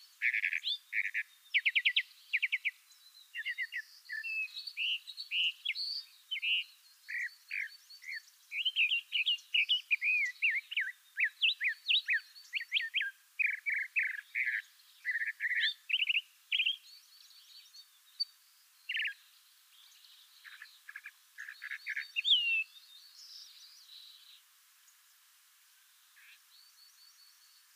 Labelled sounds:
Northern Mockingbird (Mimus polyglottos)
- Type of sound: song